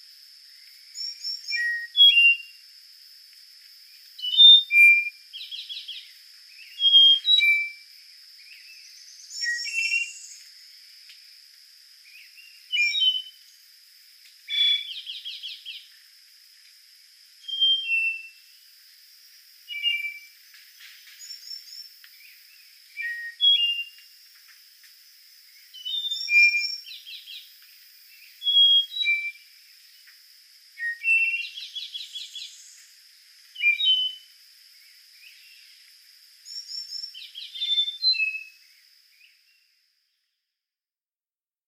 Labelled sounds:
Speckled Nightingale-Thrush (Catharus maculatus)
- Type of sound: song